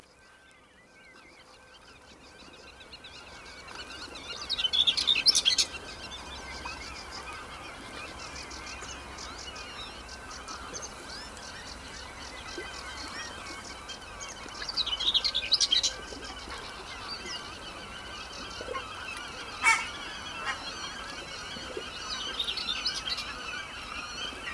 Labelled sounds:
Common Whitethroat (Curruca communis)
- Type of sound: song
- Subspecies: communis
- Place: Marken, Waterland, Noord-Holland, Netherlands
- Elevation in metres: 0
- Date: 2024-04-18 07:30